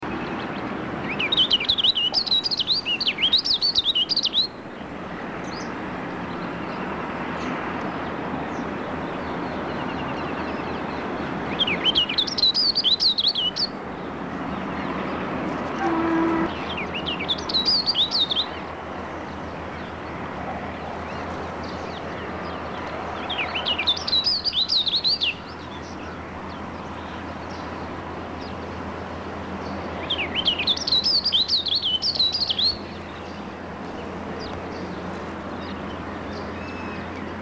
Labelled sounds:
Rufous-vented Grass Babbler (Laticilla burnesii)
- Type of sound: song
- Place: Rajasthan, India
- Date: 1997-01-03
- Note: bird singing from tall grasses with trucks in background